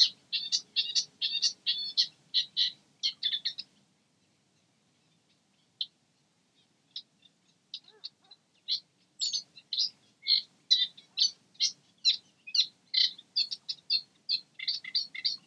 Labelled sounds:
Eurasian Reed Warbler (Acrocephalus scirpaceus)
- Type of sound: song